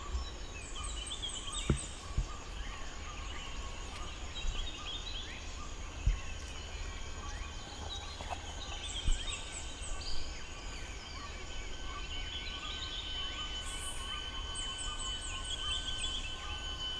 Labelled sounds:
Spectacled Bulbul (Ixodia erythropthalmos)
- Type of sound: song
- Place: Planted Forests Zone, Wildlife Buffer, Sarawak, Malaysia
- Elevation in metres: 91
- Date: 2011-03-31 07:00